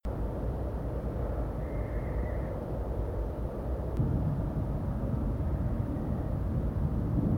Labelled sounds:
Western Barn Owl (Tyto alba)
- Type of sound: nocturnal flight call
- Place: Bodegraven, Bodegraven-Reeuwijk, Zuid-Holland, Netherlands
- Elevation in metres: 0
- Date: 2021-05-10 04:30